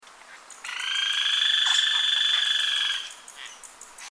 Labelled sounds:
Golden-olive Woodpecker (Colaptes rubiginosus)
- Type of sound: song
- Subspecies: yucatanensis
- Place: Cañon del Sumidero, Chiapas, Mexico
- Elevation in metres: 1200
- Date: 2015-03-21 14:39